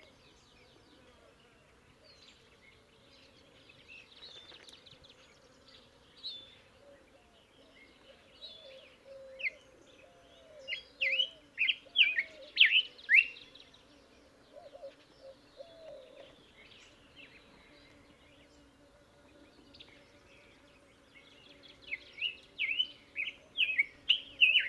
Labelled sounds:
Hepatic Tanager (Piranga hepatica)
- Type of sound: song